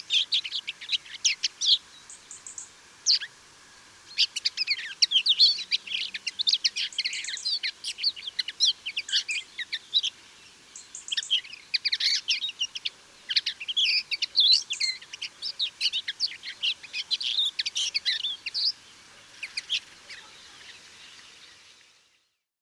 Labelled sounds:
Common Linnet (Linaria cannabina)
- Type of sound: song